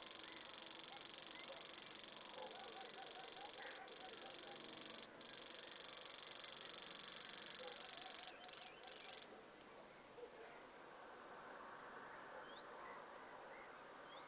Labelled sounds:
Common Grasshopper Warbler (Locustella naevia)